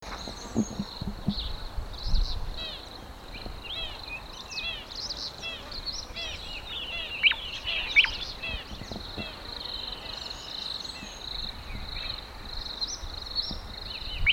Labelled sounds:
Crimson-breasted Shrike (Laniarius atrococcineus)
- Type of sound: call
- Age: adult
- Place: Armika along Vetriver, Wesselsbron, Free State, South Africa
- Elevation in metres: 1300
- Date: 2020-10-22 16:00